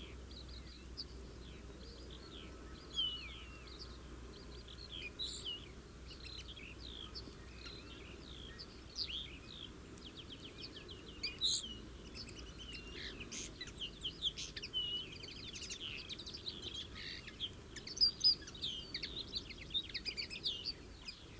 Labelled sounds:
Common Linnet (Linaria cannabina)
- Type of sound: song